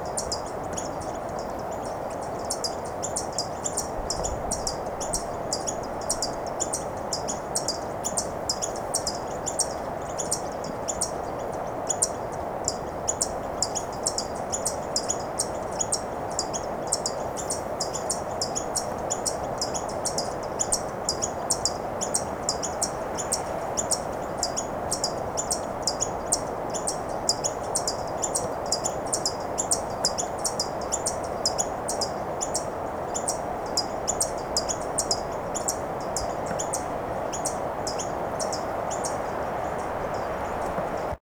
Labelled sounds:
Mexican Violetear (Colibri thalassinus)
- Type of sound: song